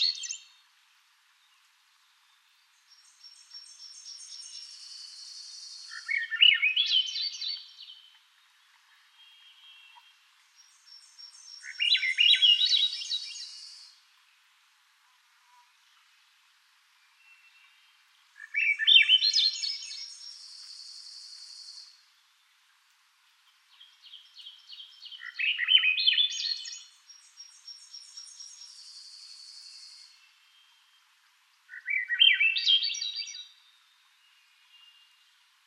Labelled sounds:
Swainson's Thrush (Catharus ustulatus)
- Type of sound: song